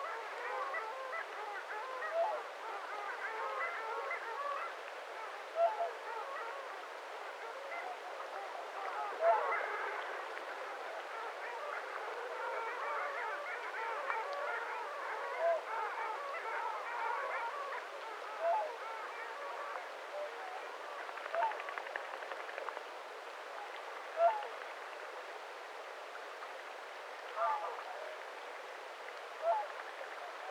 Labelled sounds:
Long-tailed Duck (Clangula hyemalis)
- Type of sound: call